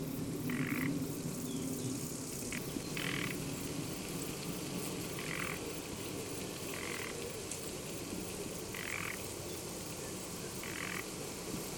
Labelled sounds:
Common Nightingale (Luscinia megarhynchos)
- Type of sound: alarm call, call
- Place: Noizay, Indre-et-Loire, Centre-Val de Loire, France
- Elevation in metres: 50
- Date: 2020-07-23 11:30
- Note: Krrrrr alarm call first attributed to red-backed shrike